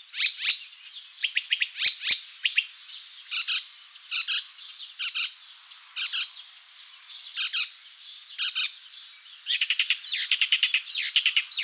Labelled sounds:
Icterine Warbler (Hippolais icterina)